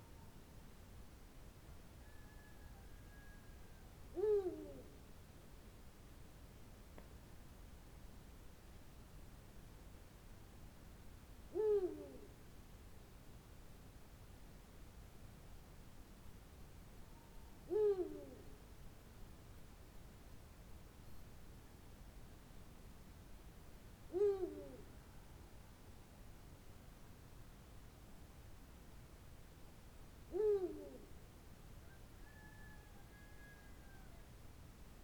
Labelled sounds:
Eurasian Eagle-Owl (Bubo bubo)
- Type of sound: song